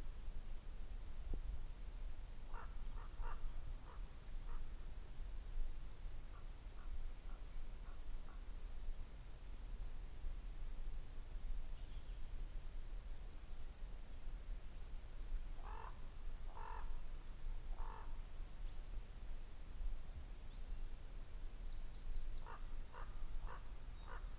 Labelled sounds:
Northern Raven (Corvus corax)
- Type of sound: call